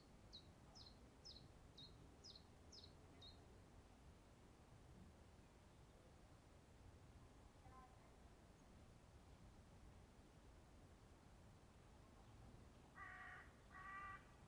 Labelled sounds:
Carrion Crow (Corvus corone)
- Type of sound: call